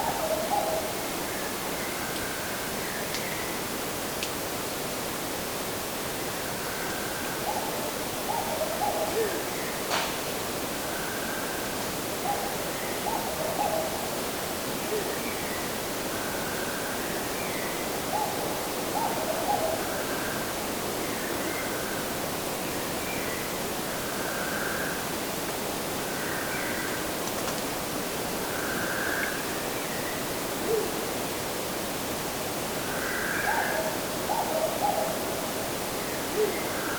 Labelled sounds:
African Wood Owl (Strix woodfordii)
- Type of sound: song